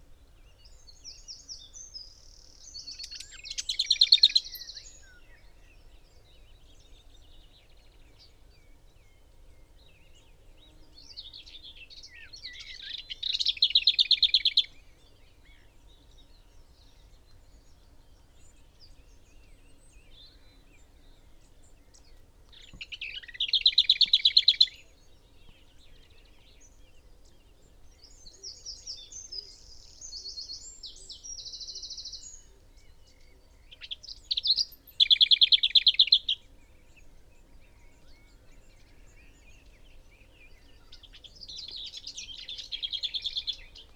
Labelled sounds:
Lesser Whitethroat (Curruca curruca)
- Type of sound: song